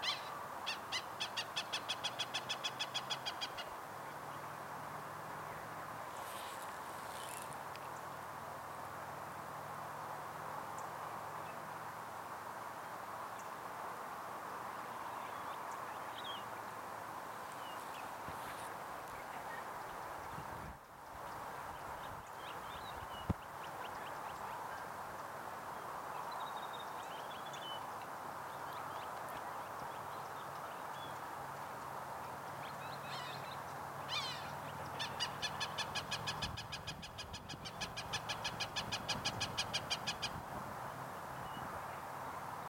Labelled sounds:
Cooper's Hawk (Accipiter cooperii)
- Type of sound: call